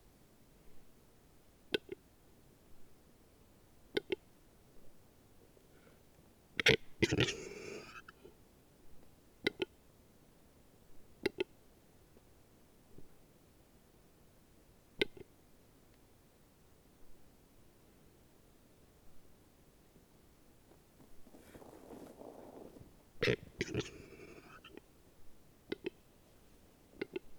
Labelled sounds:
Western Capercaillie (Tetrao urogallus)
- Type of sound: song
- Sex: male
- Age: adult
- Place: Purtsi, Elva Parish, Valga maakond, Estonia
- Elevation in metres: 70
- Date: 2020-02-15 10:00
- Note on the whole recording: Of a "mad" individual. The bird was found by chance in the forest and gradually approached and "attacked" us. I left the recorder on the ground for a while